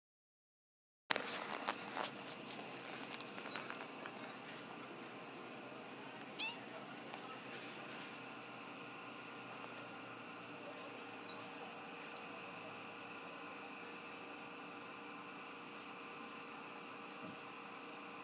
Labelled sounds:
Least Grebe (Tachybaptus dominicus)
- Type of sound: alarm call, call
- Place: Morelos, Morelia, Michoacán, Mexico
- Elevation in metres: 2000
- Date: 2017-09-29 16:30